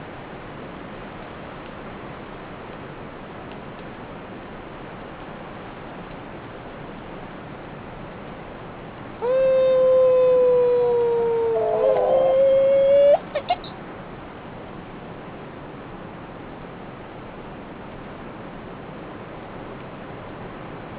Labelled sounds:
Magenta Petrel (Pterodroma magentae)
- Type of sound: call